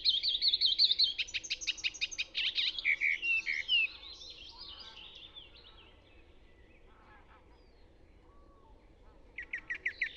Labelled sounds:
Icterine Warbler (Hippolais icterina)